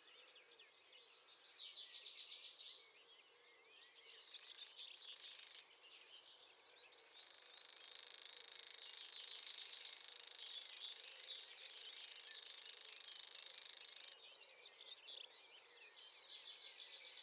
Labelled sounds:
Common Grasshopper Warbler (Locustella naevia)